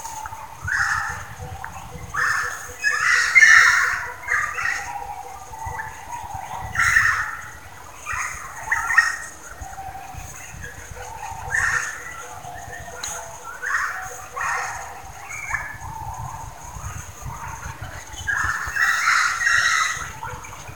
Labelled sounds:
Great Slaty Woodpecker (Mulleripicus pulverulentus)
- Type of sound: call
- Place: Johor (near Mersing), Johor, Malaysia
- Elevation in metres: 0
- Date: 2017-08-20 09:01
- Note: Seen calling, came in a group